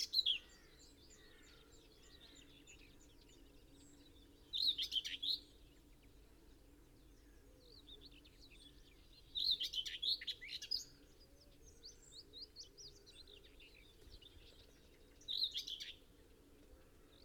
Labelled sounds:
Common Whitethroat (Curruca communis)
- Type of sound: song